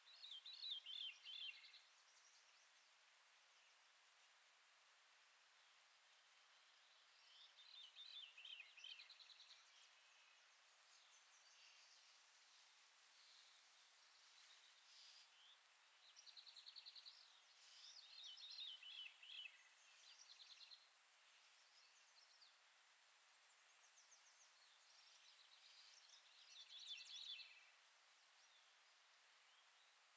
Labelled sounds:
Veery (Catharus fuscescens)